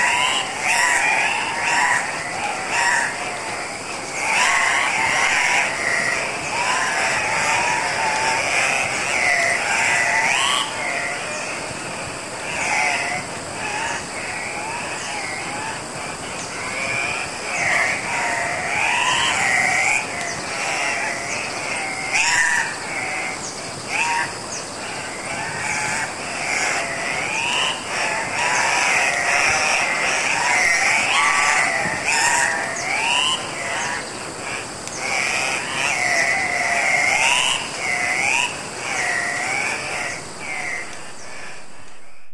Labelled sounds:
Andean Cock-of-the-rock (Rupicola peruvianus)
- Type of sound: song